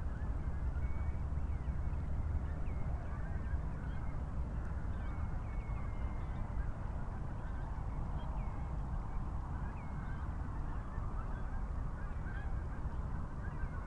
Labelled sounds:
Pink-footed Goose (Anser brachyrhynchus)